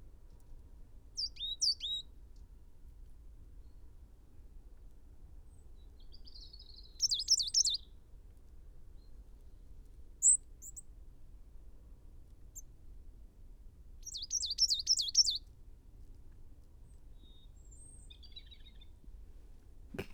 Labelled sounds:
Coal Tit (Periparus ater)
- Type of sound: call